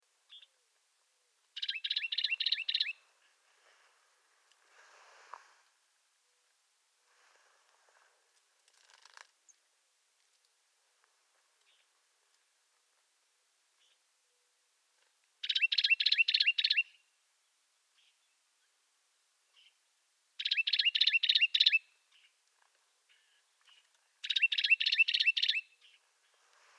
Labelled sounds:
Juniper Titmouse (Baeolophus ridgwayi)
- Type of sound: call, song
- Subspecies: ridgwayi
- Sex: male
- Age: adult
- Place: Paradise Cemetery, Chiricahua Mountains, Cochise County, Arizona, United States
- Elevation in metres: 1600
- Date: 2020-04-07 07:01
- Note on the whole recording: presumed male of a pair singing while foraging, about one-third of the time singing from an exposed perch on top of 6 m juniper in open pinyon-juniper; quite mobile, following it with intervals shortened at 3:58 (mostly singing while foraging 2-5 m up, also singing from exposed perch on top of 6 m pinyon pine; two calls after 6:08, 6:55), 7:23 (more singing while foraging, with some long gaps e.g, 7:25 to 8:43 and 10:10 to 11:10 with one song at 10:38), 11:35 (from an exposed perched on top of a 7 m pinyon, brief song), 12:43 (singing briefly while foraging in oaks and junipers), 13:57 (singing from exposed perches on top of 4 m oak and 7 m juniper, a call at the end in flight), 15:52, and 16:10; 1st of 2 recordings of individual no 1 of two recorded today (other is XC613812)